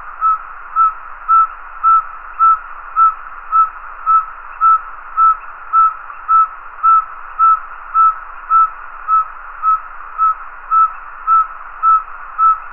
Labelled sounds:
Yungas Pygmy Owl (Glaucidium bolivianum)
- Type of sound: song